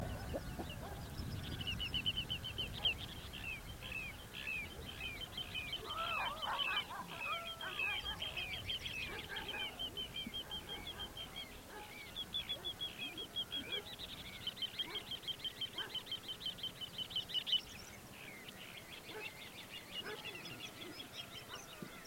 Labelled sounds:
Little Ringed Plover (Charadrius dubius)
- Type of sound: call
- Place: Baatsagaan, Bayankhongor, Mongolia
- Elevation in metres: 1300
- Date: 2017-05-27 09:00